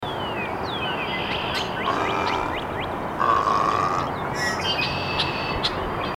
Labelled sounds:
Great Egret (Ardea alba)
- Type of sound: call
- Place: Theodore Wirth Park, Minneapolis, Hennepin, Minnesota, United States
- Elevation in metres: 260
- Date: 2013-04-27 06:43
- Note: Two loud guttural calls as the bird was coming down for a landing approximately 10m in front of me. No filtering. Recorded with Olympus LS-10S and Sennheiser ME66